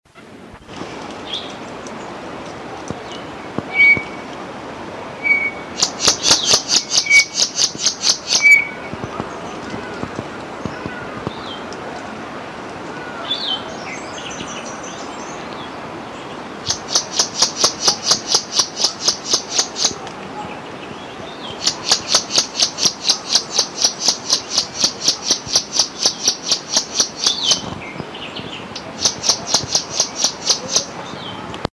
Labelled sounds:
Karoo Prinia (Prinia maculosa)
- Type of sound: song
- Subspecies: maculosa
- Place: Kirstenbosch National Botanical Gradens, Cape Town, Cape Town, Western Cape, South Africa
- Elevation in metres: 130
- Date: 2009-07-19 16:00
- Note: With Andropadus importunus